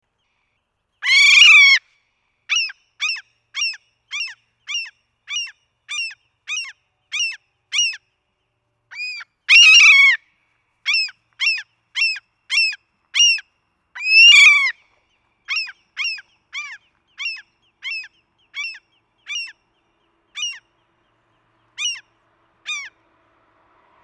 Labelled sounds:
Short-billed Gull (Larus brachyrhynchus)
- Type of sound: call
- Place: Peat Ponds Wildlife Area, Fairbanks-North Star Borough, Alaska, United States
- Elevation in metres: 180
- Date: 2014-07-08 10:00
- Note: calls from an adult bird swooping low over my head; presumably I was near a chick though I didn't see it. While not mobbing me the bird spent most of its time perched on the top of a tall black spruce at the edge of ponds at a reclaimed peat mine